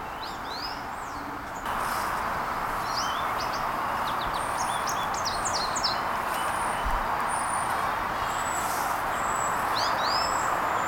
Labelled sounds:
American Goldfinch (Spinus tristis)